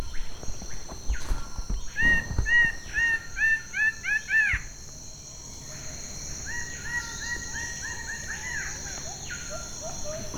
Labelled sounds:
Mouse-colored Antshrike (Thamnophilus murinus)
- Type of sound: song
- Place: Brazil
- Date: 2009-04-06
- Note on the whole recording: track T1946